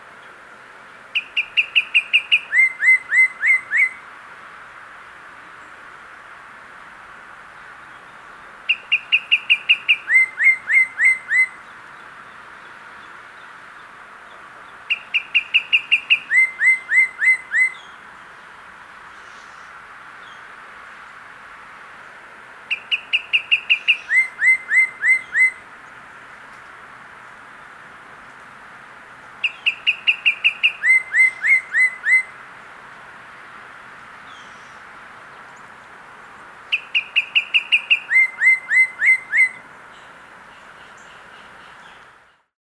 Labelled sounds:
Northern Cardinal (Cardinalis cardinalis)
- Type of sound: song